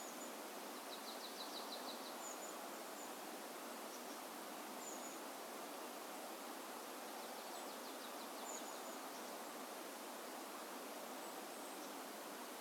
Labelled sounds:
Marsh Tit (Poecile palustris)